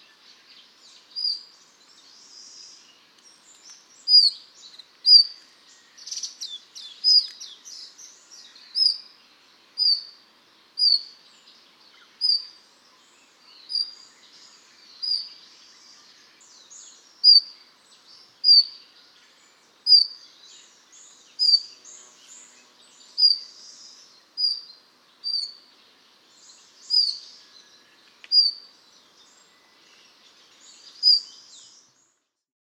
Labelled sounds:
Ijima's Leaf Warbler (Phylloscopus ijimae)
- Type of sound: call